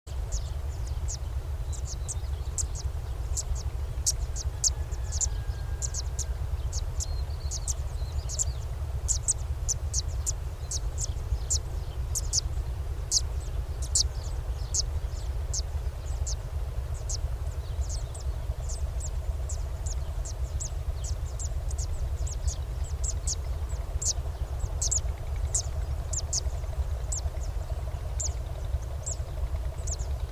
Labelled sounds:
Zitting Cisticola (Cisticola juncidis)
- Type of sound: call, song
- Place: sidi moussa-oualidia, el jadida, marruecos, Morocco
- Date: 2017-06-19